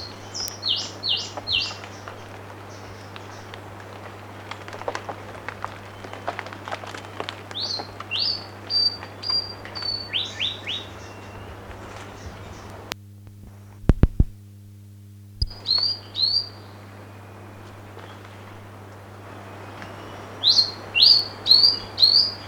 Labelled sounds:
White-rimmed Brushfinch (Atlapetes leucopis)
- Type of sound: song